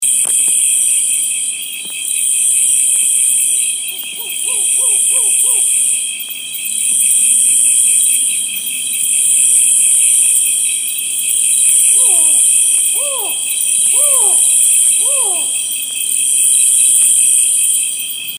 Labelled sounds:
Mottled Owl (Strix virgata)
- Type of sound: song
- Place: Serra da Piedade, Caeté, Minas Gerais, Brazil
- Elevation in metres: 1300
- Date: 2014-02-27 19:32
- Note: Montane Semideciduous Forest